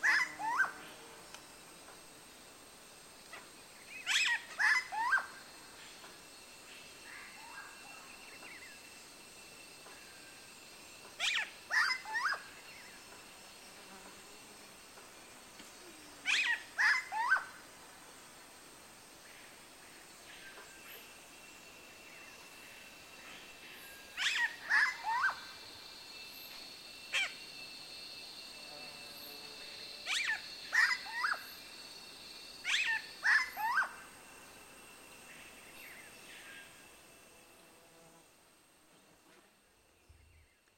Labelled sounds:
Yellow-rumped Cacique (Cacicus cela)